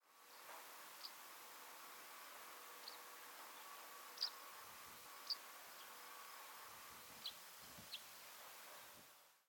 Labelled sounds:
Tawny Pipit (Anthus campestris)
- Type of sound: flight call
- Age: adult
- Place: Pensalvos e Parada de Monteiros (near Afonsim), Vila Pouca de Aguiar, Vila Real, Portugal
- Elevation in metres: 1000
- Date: 2021-04-22 14:30